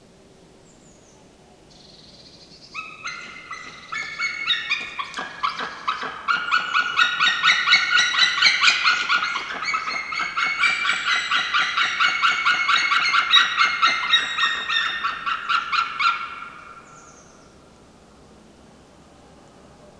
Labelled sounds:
White-tailed Eagle (Haliaeetus albicilla)
- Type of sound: duet, song
- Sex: female, male
- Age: adult
- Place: rez. Wielki Bytyń, Gmina Tuczno (near Nakielno), Wałcz County, West Pomeranian Voivodeship, Poland
- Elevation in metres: 110
- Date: 2023-02-07 08:11
- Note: Song of pair in duet, Wielki Bytyń nature reserve. No edit